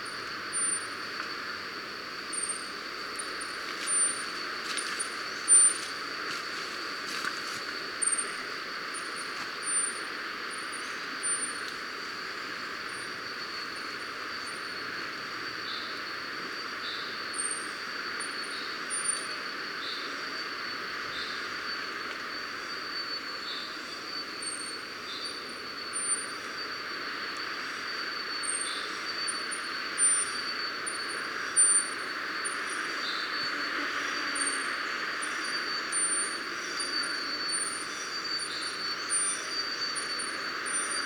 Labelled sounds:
Bornean Stubtail (Urosphena whiteheadi)